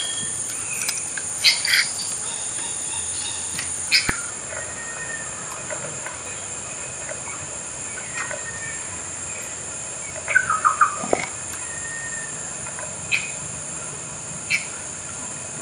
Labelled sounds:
Crested Oropendola (Psarocolius decumanus)
- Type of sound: song
- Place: Iranduba, AM, Brazil
- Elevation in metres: 20
- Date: 2019-08-03 15:24